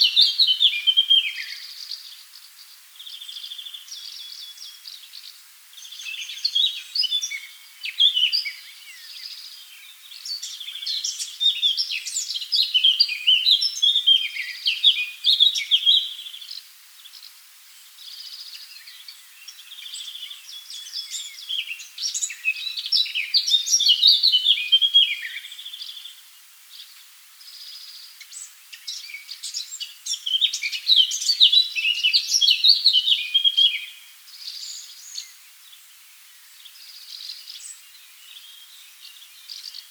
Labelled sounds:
Eurasian Blackcap (Sylvia atricapilla)
- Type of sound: song